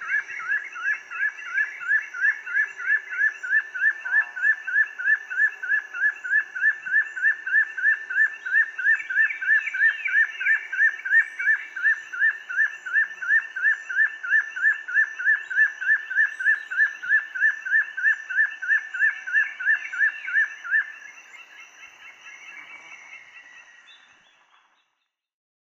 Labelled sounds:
Spotted Puffbird (Bucco tamatia)
- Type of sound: song